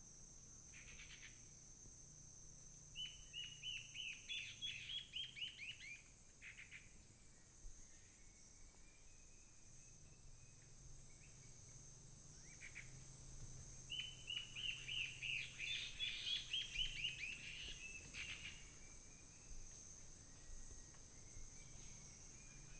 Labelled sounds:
Peruvian Warbling Antbird (Hypocnemis peruviana)
- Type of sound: song